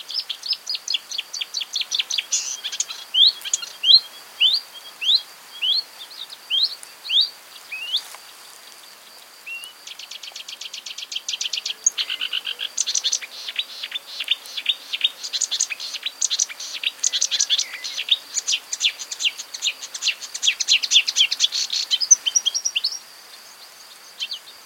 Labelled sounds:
Marsh Warbler (Acrocephalus palustris)
- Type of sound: song